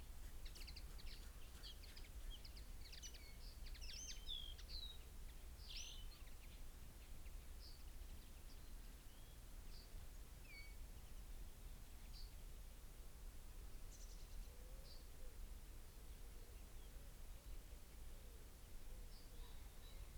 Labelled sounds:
Common Linnet (Linaria cannabina)
- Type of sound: song